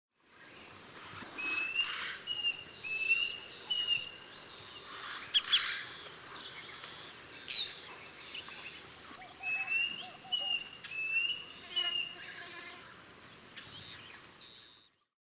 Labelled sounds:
Klaas's Cuckoo (Chrysococcyx klaas)
- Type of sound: song
- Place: Janjanbureh, Janjanbureh, Central River, Gambia
- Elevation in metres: 10
- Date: 2018-06-23 10:30